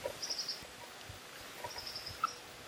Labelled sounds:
Swallow-winged Puffbird (Chelidoptera tenebrosa)
- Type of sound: song
- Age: adult
- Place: Porto Franco, Maranhão Ecopousada Brasil, Brazil
- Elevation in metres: 280
- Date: 2022-12-01 10:22
- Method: in the hand